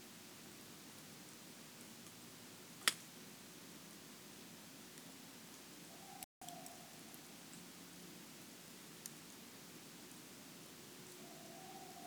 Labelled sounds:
Tawny Owl (Strix aluco)
- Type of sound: song